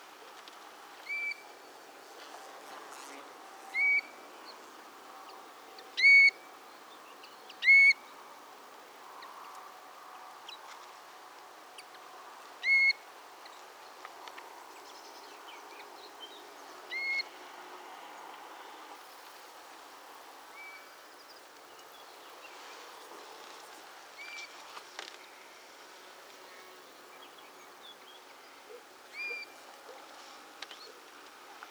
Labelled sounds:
European Golden Plover (Pluvialis apricaria)
- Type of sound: flight call
- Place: Héliport CROSS Gris Nez (near Audinghen), Pas-de-Calais, Hauts-de-France, France
- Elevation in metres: 50
- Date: 2023-09-08 09:00